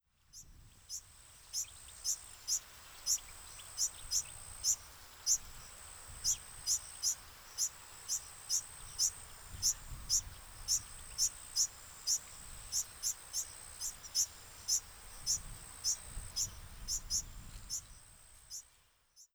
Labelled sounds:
European Serin (Serinus serinus)
- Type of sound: begging call
- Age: juvenile
- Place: Sentina Natural Regional Reserve, San Benedetto del Tronto, AP, Italy
- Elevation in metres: 0
- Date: 2018-09-06 16:00
- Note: A youngster well able to fly begging for food in a sunflower field